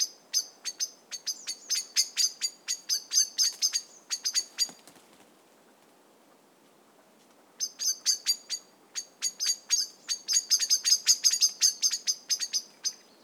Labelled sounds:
Common Blackbird (Turdus merula)